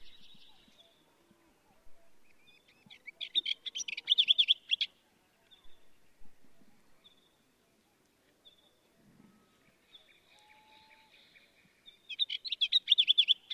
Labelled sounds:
Lesser Whitethroat (Curruca curruca)
- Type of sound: song
- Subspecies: halimodendri
- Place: Balkhash District, Almaty Region, Kazakhstan
- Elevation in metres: 360
- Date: 2005-06-02 09:00